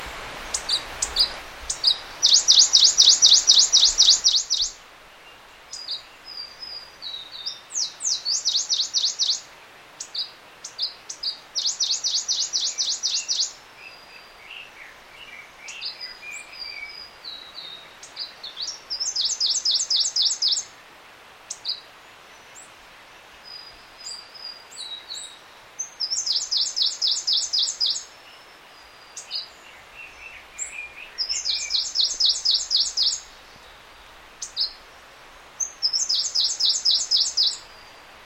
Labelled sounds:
Claudia's Leaf Warbler (Phylloscopus claudiae)
- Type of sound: call, song
- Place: Longcanggou, Yingjing, Sichuan, China
- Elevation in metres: 1800
- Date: 2015-06-09 14:30